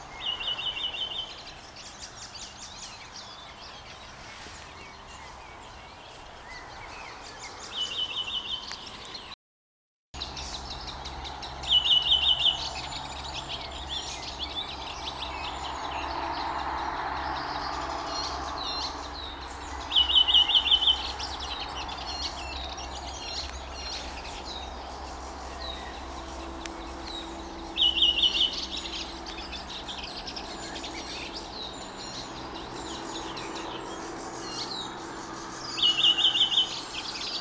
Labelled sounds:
Redwing (Turdus iliacus)
- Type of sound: call, song
- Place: Leksand Municipality, Dalarnas län, Sweden
- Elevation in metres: 170
- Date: 2019-06-15 05:00
- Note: I think the sound was coming from broadleaf trees or low bushes. (Two clips merged with some silence in between.)